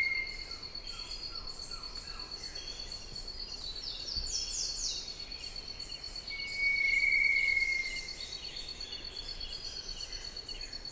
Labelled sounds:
Little Tinamou (Crypturellus soui)
- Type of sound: song